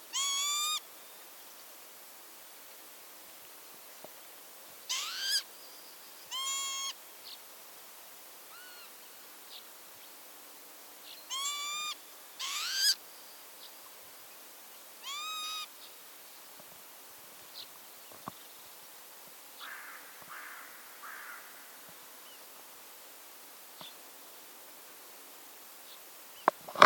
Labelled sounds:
Northern Lapwing (Vanellus vanellus)
- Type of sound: call